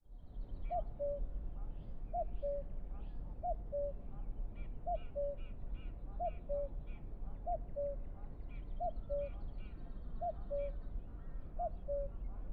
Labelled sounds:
Common Cuckoo (Cuculus canorus)
- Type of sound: song
- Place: Pevestorfer Wiesen, Hoehbeck, Niedersachsen, Germany
- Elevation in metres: 20
- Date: 2016-05-05 05:00